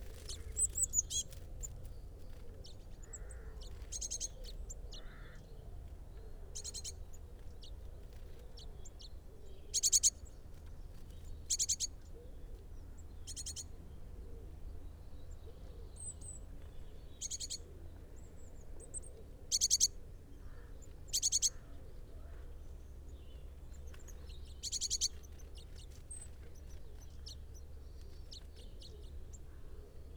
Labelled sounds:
Eurasian Blue Tit (Cyanistes caeruleus)